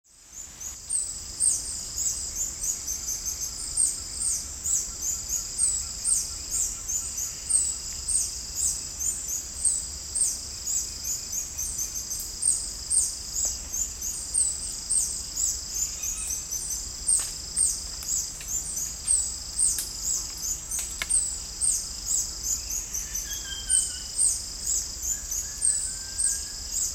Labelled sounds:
Reddish Hermit (Phaethornis ruber)
- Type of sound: song
- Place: Centro de Investigación y Conservación de Río Los Amigos (CICRA), Peru
- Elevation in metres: 260
- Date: 2018-08-02 15:30